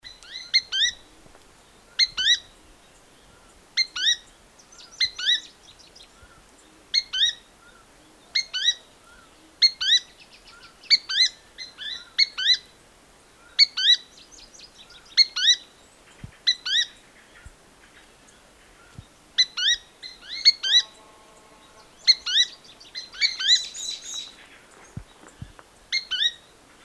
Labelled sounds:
Rufous Spinetail (Synallaxis unirufa)
- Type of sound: song
- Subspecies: munoztebari
- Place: Cesar. Manaure, Serranía de Perijá, Páramo de Sabana Rubia, Colombia
- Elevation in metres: 3000
- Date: 2015-03-31 06:00